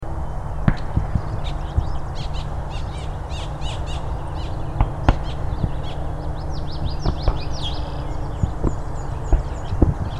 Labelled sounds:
Red-winged Blackbird (Agelaius phoeniceus)
- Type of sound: call
- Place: Wood Buffalo (near Fort McMurray), Division No. 16, Alberta, Canada
- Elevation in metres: 260
- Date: 2013-06-28 06:00